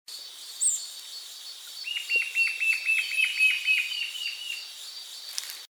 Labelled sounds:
Fringe-backed Fire-eye (Pyriglena atra)
- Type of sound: song
- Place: Near Sao Sebastiao do Passe, Brazil
- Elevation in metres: 180
- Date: 2013-01-21 11:00
- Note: A duet from a pair in a small forest patch. Remained between 1-4m of the ground in semi-humid woodland